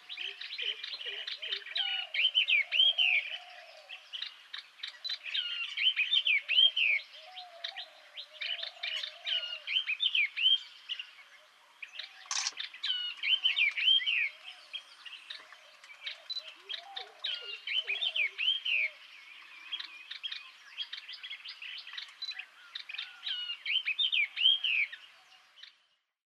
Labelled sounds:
Yellow-eyed Babbler (Chrysomma sinense)
- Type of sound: song